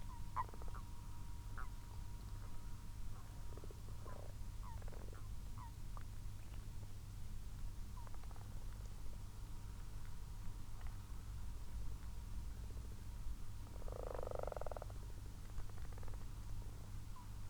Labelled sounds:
Common Frog (Rana temporaria)
- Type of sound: advertisement call